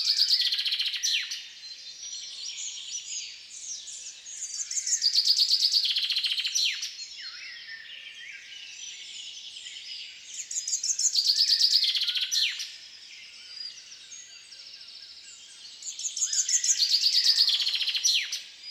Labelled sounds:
Common Chaffinch (Fringilla coelebs)
- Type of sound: song